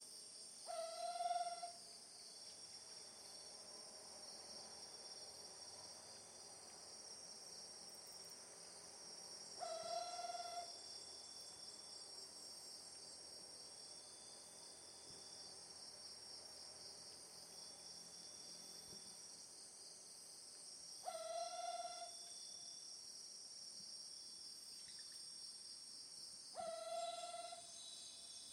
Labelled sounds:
Large Frogmouth (Batrachostomus auritus)
- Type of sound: song
- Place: Taman Negara (Kuala Tahan), Pahang, Malaysia
- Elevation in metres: 80
- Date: 2017-07-08 19:30